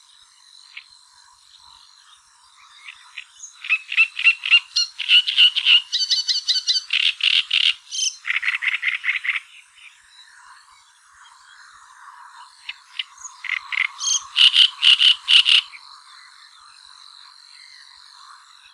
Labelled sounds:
Great Reed Warbler (Acrocephalus arundinaceus)
- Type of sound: song